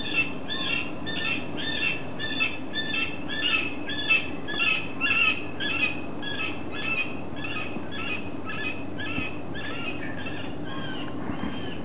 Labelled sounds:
New Zealand Falcon (Falco novaeseelandiae)
- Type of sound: flight call
- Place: Motuara Island, Marlborough, New Zealand
- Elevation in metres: 60
- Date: 2014-01-14 07:04
- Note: Falcon recorded from underneath canopy while in flight. Amplified for clarity. Sex unconfirmed